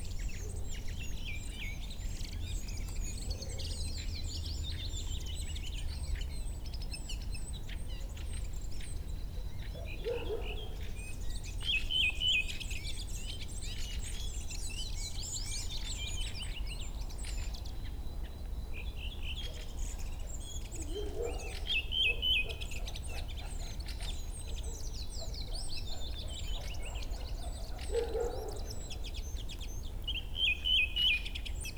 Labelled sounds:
Redwing (Turdus iliacus)
- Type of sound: song